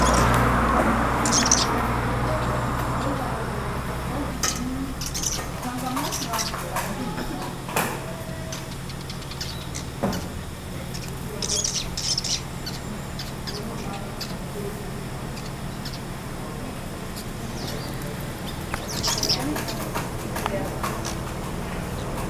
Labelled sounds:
Bornean Swiftlet (Collocalia dodgei)
- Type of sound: call
- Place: Gunung Alab, Malaysia
- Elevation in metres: 2000
- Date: 2018-05-08 10:00